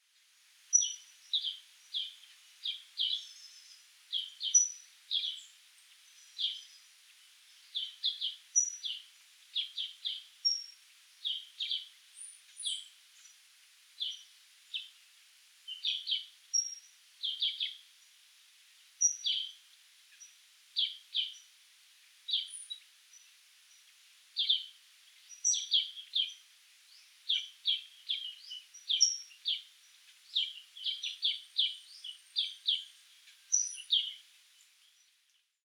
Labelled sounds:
Pale-legged Leaf Warbler (Phylloscopus tenellipes)
- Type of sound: call
- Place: Don Daeng, Champasak, Laos
- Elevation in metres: 100
- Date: 2022-11-20 08:45
- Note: one bird calling nearby in understorey of forest, another faintly audible responding in distance